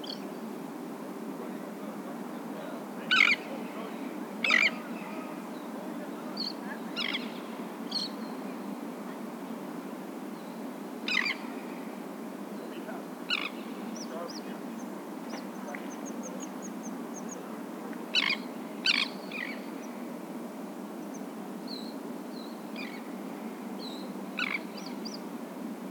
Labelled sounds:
Elegant Tern (Thalasseus elegans)
- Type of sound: call